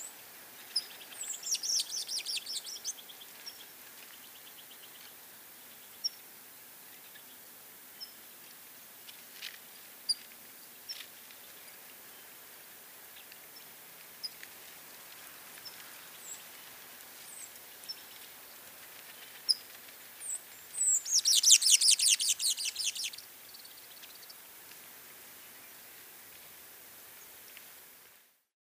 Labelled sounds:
California Towhee (Melozone crissalis)
- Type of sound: call